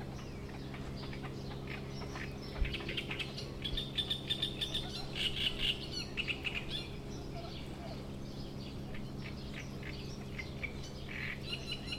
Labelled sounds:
Great Reed Warbler (Acrocephalus arundinaceus)
- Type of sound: song